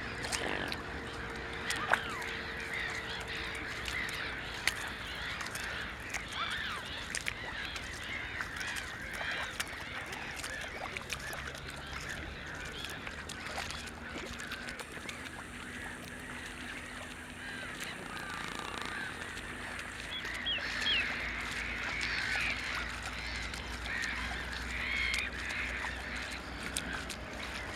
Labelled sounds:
Mute Swan (Cygnus olor)
- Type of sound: call